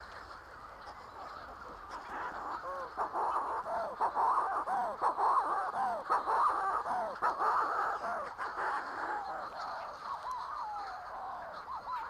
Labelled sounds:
Manx Shearwater (Puffinus puffinus)
- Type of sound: call
- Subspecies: puffinus
- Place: Skokholm Island, Pembrokeshire, Wales, United Kingdom
- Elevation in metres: 30
- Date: 2016-05-22 02:00
- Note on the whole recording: colony; occasional bird hits mics; rain later